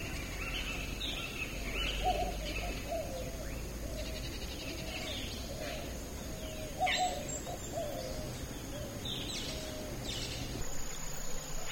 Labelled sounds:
White-winged Dove (Zenaida asiatica)